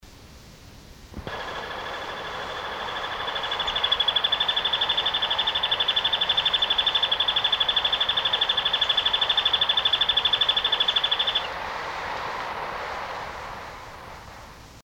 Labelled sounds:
Trilling Tapaculo (Scytalopus parvirostris)
- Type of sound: end of song
- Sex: male
- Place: Cusco: below Abra Málaga: Canchaillo: San Luis restaurant, Peru
- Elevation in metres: 3000
- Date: 1983-12-04
- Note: Collected (ZMUC 80007). Subadult male parvirostris. Netted during immediate attack after playback of its own voice. For years I thought this was schulenbergi, but the song is quite similar to ML143640. Ref.: NK 1983-84 IIIB no.206